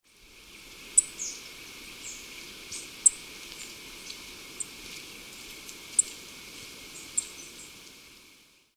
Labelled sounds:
Superciliaried Hemispingus (Thlypopsis superciliaris)
- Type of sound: call
- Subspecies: nigrifrons
- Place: Pichincha: upper Chiriboga road, Ecuador
- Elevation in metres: 3100